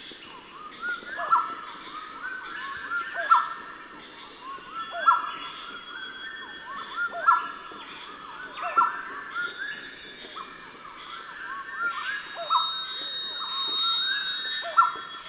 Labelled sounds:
New Guinea Friarbird (Philemon novaeguineae)